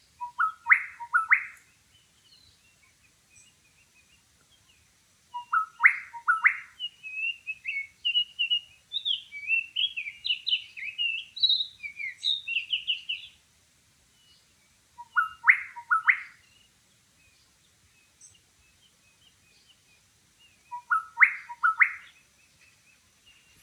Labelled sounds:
Gorgeous Bushshrike (Telophorus viridis)
- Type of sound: song